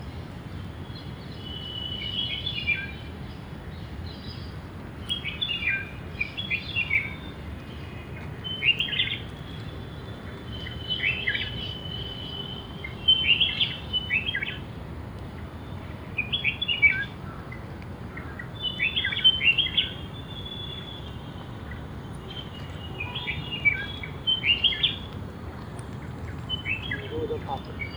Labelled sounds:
Red-whiskered Bulbul (Pycnonotus jocosus)
- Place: Indian Institute of Technology Bombay, Mumbai Suburban, Maharashtra, India
- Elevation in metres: 50
- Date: 2020-08-20 18:30